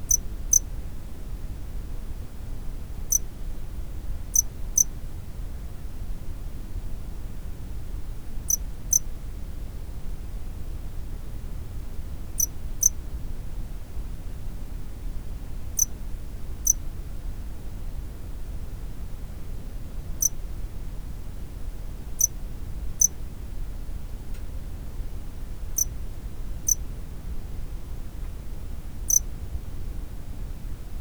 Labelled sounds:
Ectatoderus argentatus
- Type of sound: calling song
- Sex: male
- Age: adult
- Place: Nakhon Ratchasima, Khao Yai, Nam Tok Pakluai Mai (Orchid waterfall), Thailand
- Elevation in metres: 650
- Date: 1995-05-05 04:00
- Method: studio recording
- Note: Filename: 2522mogo.wav; light: dark; tape no.: D31; filter: cut below 500 Hz